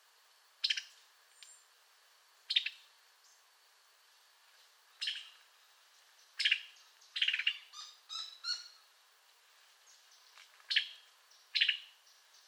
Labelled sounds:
Summer Tanager (Piranga rubra)
- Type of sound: call